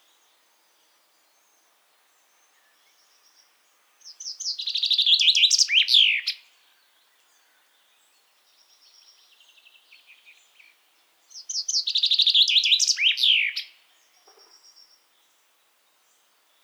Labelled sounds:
Common Chaffinch (Fringilla coelebs)
- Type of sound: song